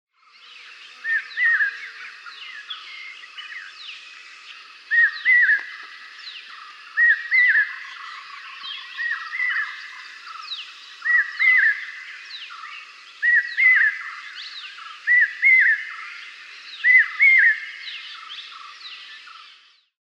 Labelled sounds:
Common Hawk-Cuckoo (Hierococcyx varius)
- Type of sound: song
- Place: Idamalayer Dam Road, Idukki County, Kerala, India
- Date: 2017-04-10 8:00